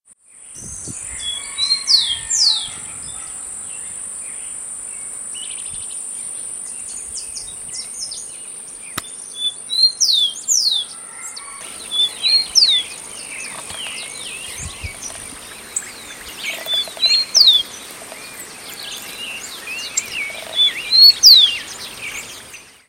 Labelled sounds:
Rufous-collared Sparrow (Zonotrichia capensis)
- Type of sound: song
- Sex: male
- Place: Vale do Quilombo, Gramado, Rio Grande do Sul state, Brazil
- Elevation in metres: 600
- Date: 2013-10-28 09:00
- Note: Male singing perched on a fence